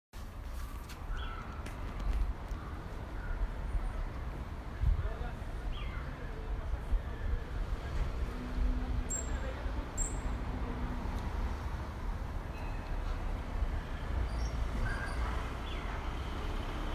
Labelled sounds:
Chilean Elaenia (Elaenia chilensis)
- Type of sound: call, song
- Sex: male
- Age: adult
- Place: Viña del Mar, Valparaiso, Región de Valparaíso, Chile
- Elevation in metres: 30
- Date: 2020-09-12 13:00
- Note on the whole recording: Fiofío que llegó al jardín este año 2020, el primero observado para esta temporada. Además se escucha al último Picaflor chico de la temporada en este jardín